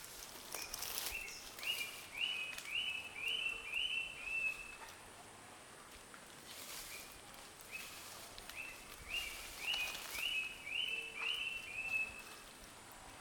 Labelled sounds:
Bright-rumped Attila (Attila spadiceus)
- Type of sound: song